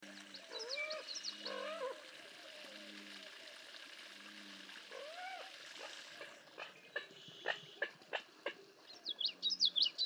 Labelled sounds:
American Coot (Fulica americana)
- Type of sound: call
- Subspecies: americana
- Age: adult
- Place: San Bernardino National Wildlife Refuge, Cochise County, Arizona, United States
- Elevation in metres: 1100
- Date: 2022-05-23 06:06
- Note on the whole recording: not seen; variety of calls from inside cattail bed; louder, more excited or agitated calls in first half, then simpler clucks after 1:45; loud water inflow to pond; local breeding bird(s)